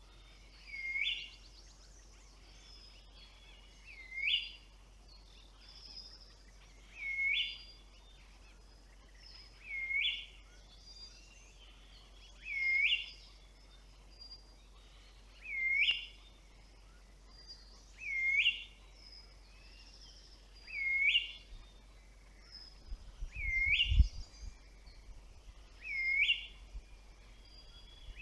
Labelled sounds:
Chestnut-crowned Laughingthrush (Trochalopteron erythrocephalum)
- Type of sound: call